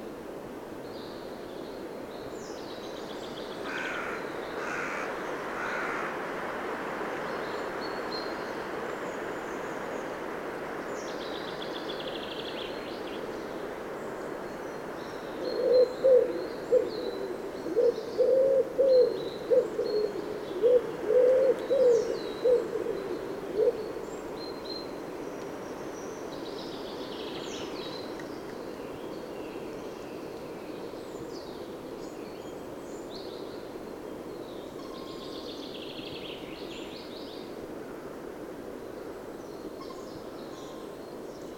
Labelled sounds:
Common Wood Pigeon (Columba palumbus)
- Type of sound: song